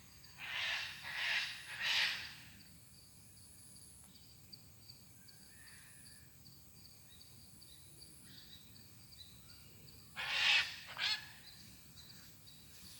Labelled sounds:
Sulphur-crested Cockatoo (Cacatua galerita)
- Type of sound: call
- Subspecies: galerita
- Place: Black Mountain Road, Kuranda, Australia
- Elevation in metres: 340
- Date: 2019-12-29 17:51